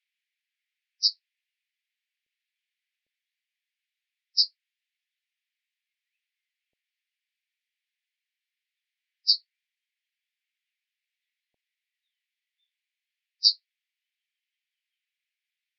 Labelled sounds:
Yellowhammer (Emberiza citrinella)
- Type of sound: call
- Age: adult
- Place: Nowy Sącz, Nowy Sącz, Małopolskie, Poland
- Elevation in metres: 340
- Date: 2021-03-24 18:00